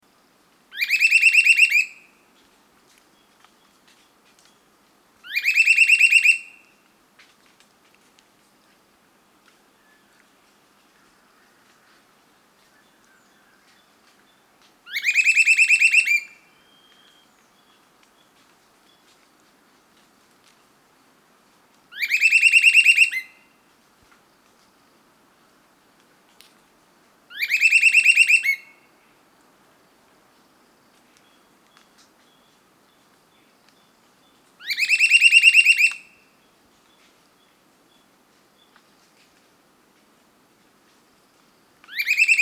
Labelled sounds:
Grey-hooded Attila (Attila rufus)
- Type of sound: call, song
- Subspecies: rufus
- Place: Ilha Comprida, southern part, São Paulo, Brazil
- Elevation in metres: 15
- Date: 2013-07-10 08:39
- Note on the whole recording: A four-minute uncut recording with several different vocalizations types. Slight low-cut filter applied